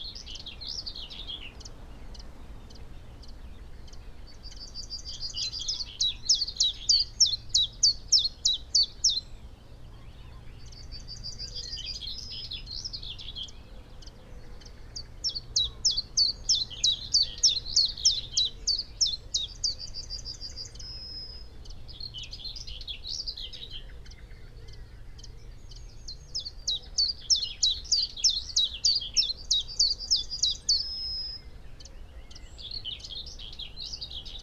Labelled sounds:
Common Chiffchaff (Phylloscopus collybita)